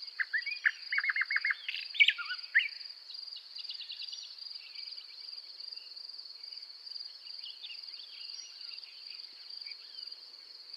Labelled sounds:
Curve-billed Thrasher (Toxostoma curvirostre)
- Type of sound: song